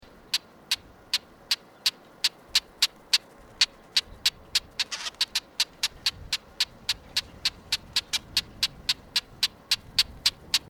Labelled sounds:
Brewer's Blackbird (Euphagus cyanocephalus)
- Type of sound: alarm call, flight call
- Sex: female
- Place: Fairmont RV Park, Silver Bow County, Montana, United States
- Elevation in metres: 1600
- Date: 2013-06-23 02:08
- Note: Natural vocalizations of a female giving alarm calls while in flight while I was near her nest (4 nestlings a day or 2 past pinbreak - should fledge in a few days). Recording not modified